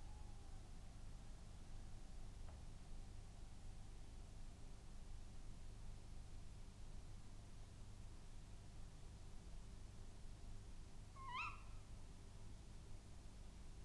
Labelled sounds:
Tawny Owl (Strix aluco)
- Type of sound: call